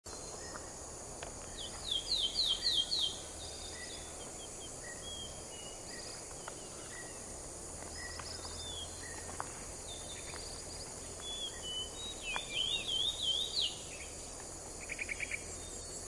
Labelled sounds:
Great Iora (Aegithina lafresnayei)
- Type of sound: song
- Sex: male
- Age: adult
- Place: Sungai Congkak, Selangor, Malaysia
- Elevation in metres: 150
- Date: 2021-03-25 10:00